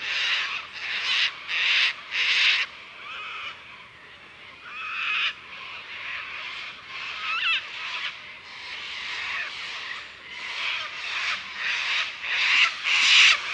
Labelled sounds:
Sulphur-crested Cockatoo (Cacatua galerita)